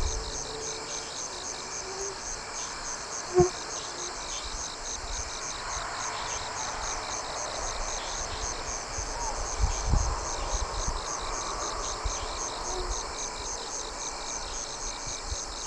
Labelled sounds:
Collared Scops Owl (Otus lettia)
- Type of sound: song